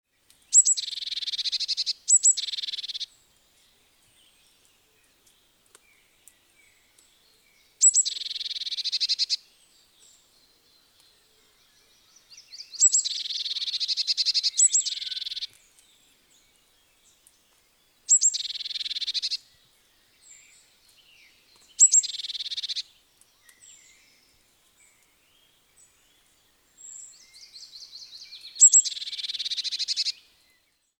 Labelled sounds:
Eurasian Blue Tit (Cyanistes caeruleus)
- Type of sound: alarm call
- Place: Hanila Parish, Lääne County, Estonia
- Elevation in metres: 20
- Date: 2014-05-10 09:00